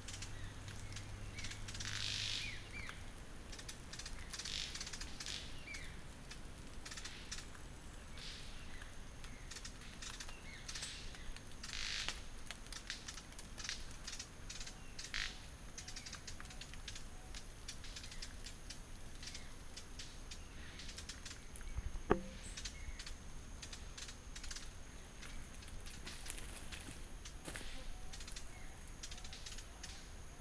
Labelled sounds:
Bay Wren (Cantorchilus nigricapillus)
- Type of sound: call